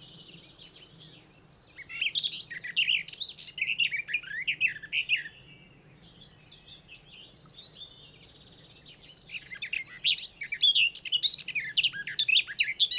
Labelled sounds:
Garden Warbler (Sylvia borin)
- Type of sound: song